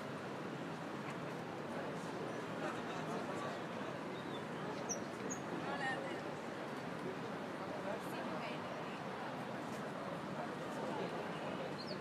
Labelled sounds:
Thrush Nightingale (Luscinia luscinia)
- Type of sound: song